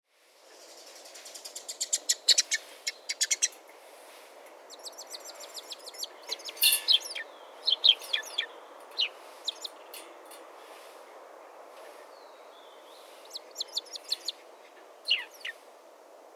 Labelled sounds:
Eurasian Tree Sparrow (Passer montanus)
- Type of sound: call, flight call, wing beats
- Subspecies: saturatus
- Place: Tianlin Community, Shanghai, China
- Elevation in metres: 10
- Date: 2021-06-29 07:00